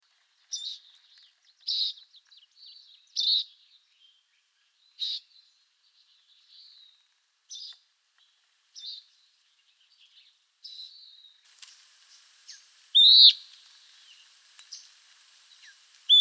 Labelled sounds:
Western Wood Pewee (Contopus sordidulus)
- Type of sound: call
- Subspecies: veliei
- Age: adult
- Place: Guadalupe Canyon, Peloncillo Mountains, Cochise County, Arizona, United States
- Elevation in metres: 1200
- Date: 2020-08-06 08:40
- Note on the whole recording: rather burry individual; joined by a second ten minutes later